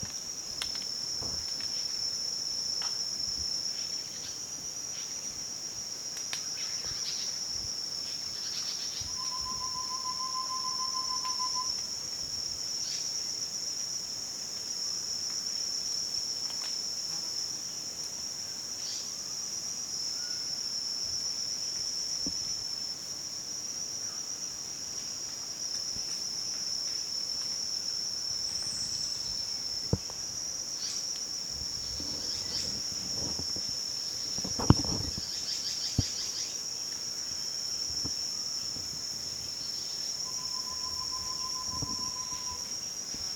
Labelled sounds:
Blue-headed Crested Flycatcher (Trochocercus nitens)
- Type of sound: call, song
- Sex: female, male
- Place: Djomo, Bayanga, Sangha-Mbare, Central African Republic
- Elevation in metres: 380
- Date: 2021-01-29 08:00